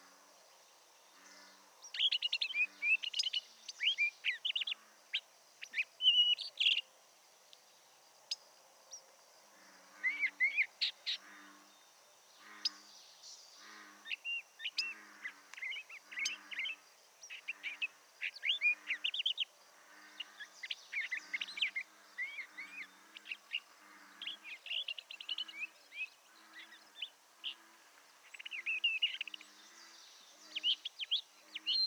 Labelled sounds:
Crissal Thrasher (Toxostoma crissale)